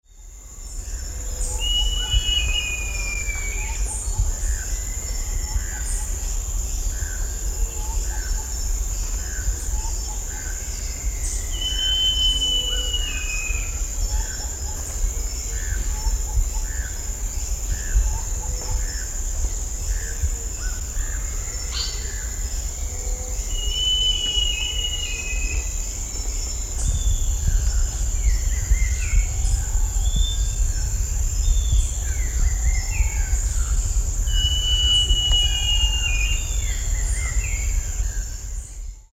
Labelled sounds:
Great Jacamar (Jacamerops aureus)
- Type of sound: song
- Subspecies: penardi
- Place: Esmeraldas: San Miguel, Río Cayapas, Ecuador
- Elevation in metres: 70